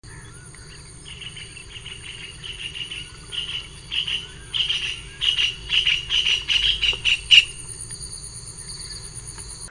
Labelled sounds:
White-throated Kingfisher (Halcyon smyrnensis)
- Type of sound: flight call
- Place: Tiswadi (near Malar), North Goa, Goa, India
- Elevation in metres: 0
- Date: 2017-09-23 12:00
- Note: Standard Flight call...very different from call when perched